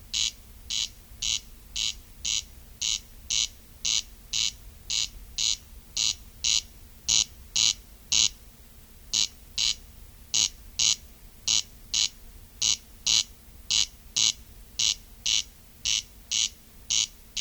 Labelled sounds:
Corn Crake (Crex crex)
- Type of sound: song